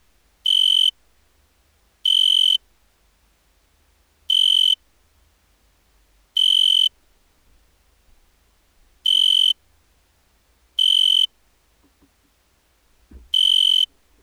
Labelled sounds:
Tree Cricket (Oecanthus pellucens)
- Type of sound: calling song
- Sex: male
- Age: adult
- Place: Kato Paphos or Baths of Aphrodite?, Cyprus
- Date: 2004-08-26 01:10
- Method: studio recording
- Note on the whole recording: Specimen AOU, 19°C